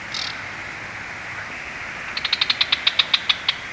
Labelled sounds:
Baillon's Crake (Zapornia pusilla)
- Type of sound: call
- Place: Hensies, Hainaut, Wallonie, Belgium
- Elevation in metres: 20
- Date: 2019-06-28 02:00
- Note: This recording is quite interesting, two calls from two different birds can heard. The micro was positioned in the area of the first pair. The difference of the audio level between the calls may indicate : interaction between M and F of one pair or interaction between the two pairs nesting in the area of 1,5ha. Recorded during monitoring of the first nesting proven of Baillon's Crake in Wallonia. EM172 + ZOOM H5. HP Filter 1000Hz, -6dB. Continuous recording all the night